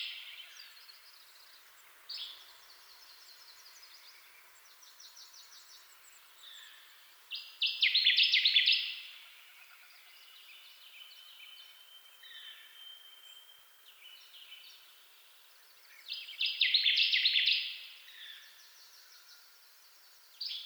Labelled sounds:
Connecticut Warbler (Oporornis agilis)
- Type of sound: song